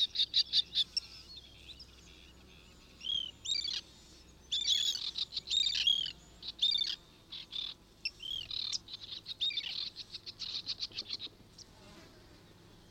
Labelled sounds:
Arctic Tern (Sterna paradisaea)